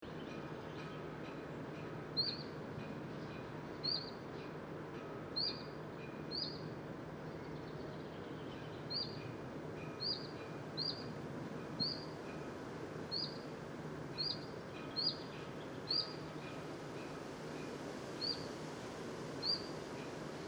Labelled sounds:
Common Chiffchaff (Phylloscopus collybita)
- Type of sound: call
- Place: Bavaria (near Garching bei München), Oberbayern, Bayern, Germany
- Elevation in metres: 480
- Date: 2017-04-23 11:00
- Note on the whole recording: sweeoo caller Type H2, bird on this site and calling in this way since mid march 2017